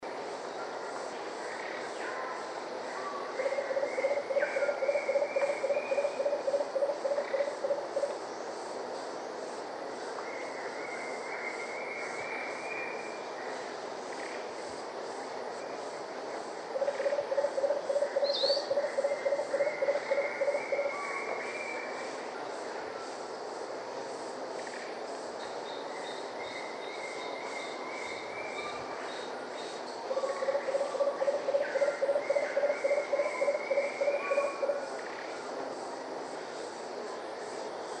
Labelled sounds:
Lemon-throated Barbet (Eubucco richardsoni)
- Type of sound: song
- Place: Parque Estadual Chandless, Santa Rosa do Purus, Acre, Brazil
- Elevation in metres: 250
- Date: 2008-08-07 11:50
- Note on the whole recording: DCB 629-14